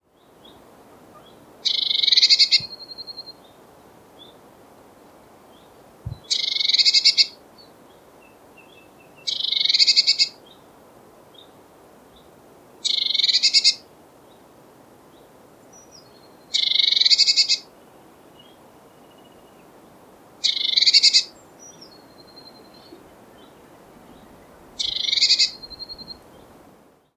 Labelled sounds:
Eurasian Blue Tit (Cyanistes caeruleus)
- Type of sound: call
- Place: Arrondissement d'Orléans (near Chanteau), Loiret, Centre-Val de Loire, France
- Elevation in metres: 140
- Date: 2022-03-26 14:00